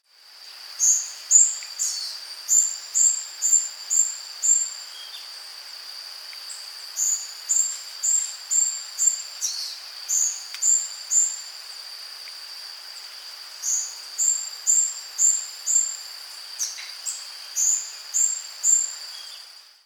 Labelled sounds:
Scaly-breasted Hummingbird (Phaeochroa cuvierii)
- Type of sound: song
- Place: Talari Mountain Lodge, Costa Rica
- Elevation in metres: 850
- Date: 2019-07-23 07:00